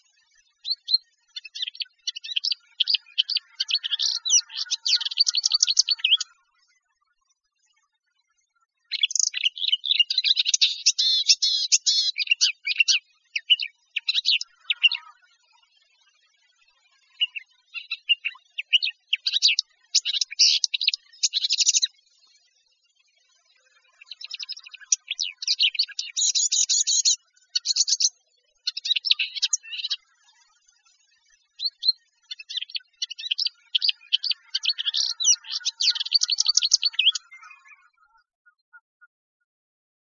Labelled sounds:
Marsh Warbler (Acrocephalus palustris)
- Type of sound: song